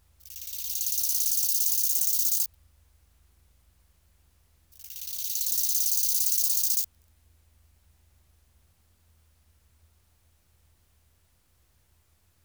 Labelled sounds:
Chorthippus biguttulus
- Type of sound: calling song
- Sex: male
- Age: adult
- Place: Terletse Heide, Netherlands
- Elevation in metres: 80
- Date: 1993-09-03
- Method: studio recording
- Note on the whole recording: 1m(+v),roep z.lich.kontakt, 24,4°C, setting:3